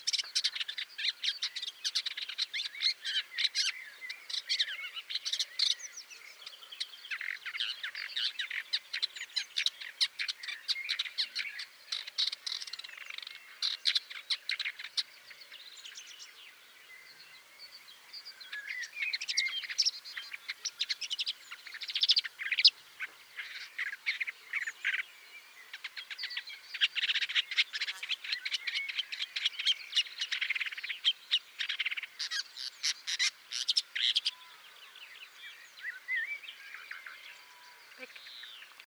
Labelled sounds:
Woodchat Shrike (Lanius senator)
- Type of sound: song